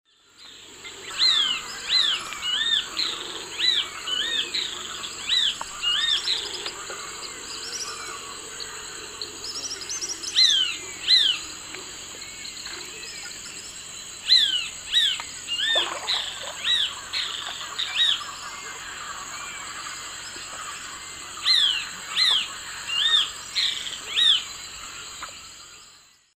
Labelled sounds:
Great Kiskadee (Pitangus sulphuratus)
- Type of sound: dawn song
- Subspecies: sulphuratus
- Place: Orellana: Laguna Añangu ('Napo Wildlife Center'), s-bank Río Napo, Ecuador
- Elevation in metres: 230